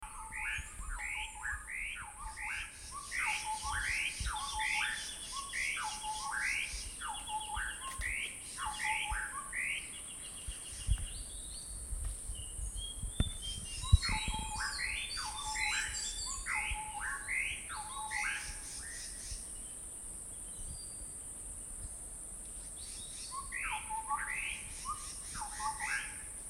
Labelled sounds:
Javan Scimitar Babbler (Pomatorhinus montanus)
- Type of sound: song
- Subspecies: ottolanderi
- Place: Bedugul, Tabanan, Bali, Indonesia
- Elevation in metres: 1400
- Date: 2015-09-27 10:00